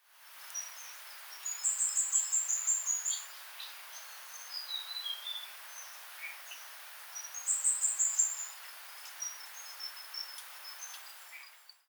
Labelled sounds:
Plain Flowerpecker (Dicaeum minullum)
- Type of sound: song
- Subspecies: olivaceum
- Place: Tad Fane, Paksong KM38, Champasak, Laos
- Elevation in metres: 950
- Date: 2022-01-30 06:50